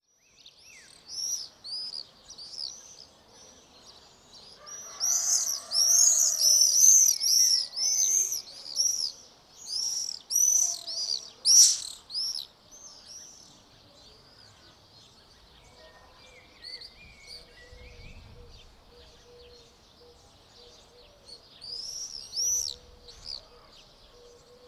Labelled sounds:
Common Swift (Apus apus)
- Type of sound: call
- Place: Valencia de Don Juan (near Matadeón de los Oteros), León, Castilla y León, Spain
- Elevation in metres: 850
- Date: 2023-06-17 11:35